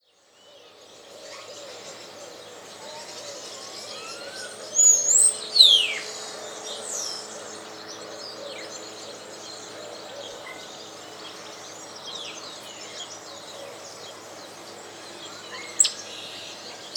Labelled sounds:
Spotless Starling (Sturnus unicolor)
- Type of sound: song
- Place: Trujillo, Cáceres, Extremadura, Spain
- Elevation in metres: 550
- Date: 2011-05-06 07:30
- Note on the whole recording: PICTURE